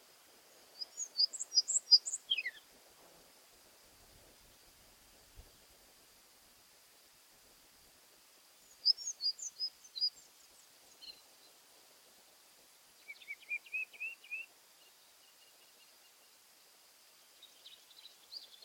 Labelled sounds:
Semicollared Flycatcher (Ficedula semitorquata)
- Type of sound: song